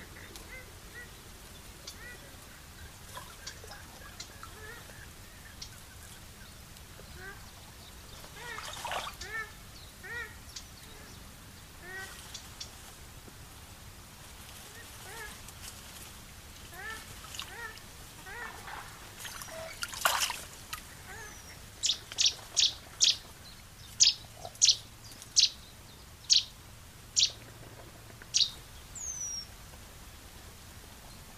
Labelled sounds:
Western Swamphen (Porphyrio porphyrio)
- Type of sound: call